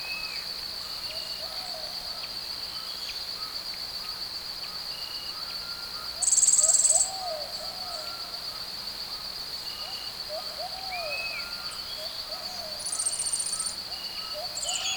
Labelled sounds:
Yellow-faced Grassquit (Tiaris olivaceus)
- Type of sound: song